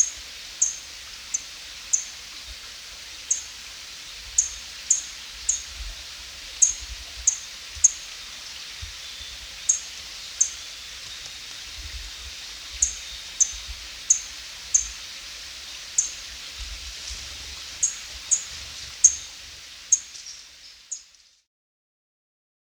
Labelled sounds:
White-headed Brushfinch (Atlapetes albiceps)
- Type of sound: call